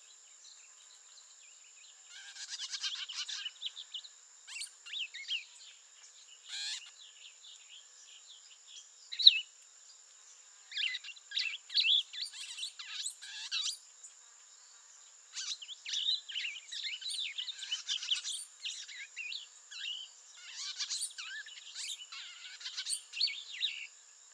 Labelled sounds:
Cassin's Vireo (Vireo cassinii)